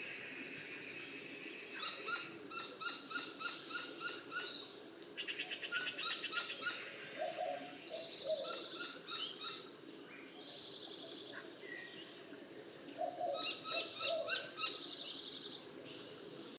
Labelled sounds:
Gila Woodpecker (Melanerpes uropygialis)